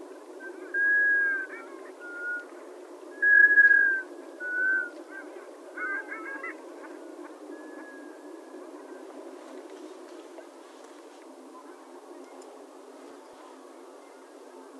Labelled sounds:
Black Scoter (Melanitta americana)